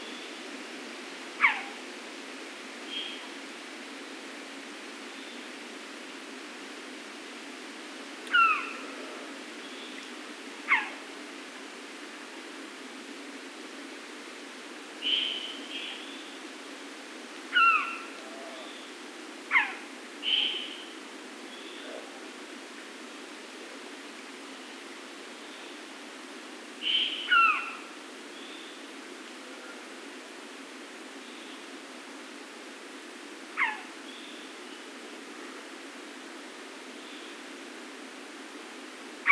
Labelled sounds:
Australian Owlet-nightjar (Aegotheles cristatus)
- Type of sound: call